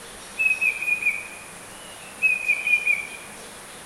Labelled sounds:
Banded Bay Cuckoo (Cacomantis sonneratii)
- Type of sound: song
- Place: Kaeng Krachan National Park, Panoenthung Campsite, Km 30-32, Phetchaburi, Thailand
- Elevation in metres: 950
- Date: 2013-12-11 12:00